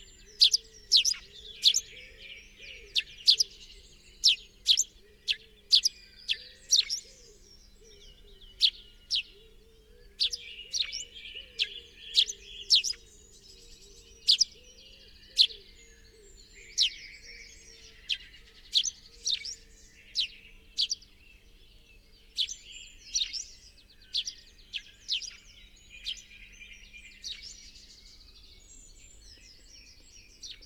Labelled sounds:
Eurasian Tree Sparrow (Passer montanus)
- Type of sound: song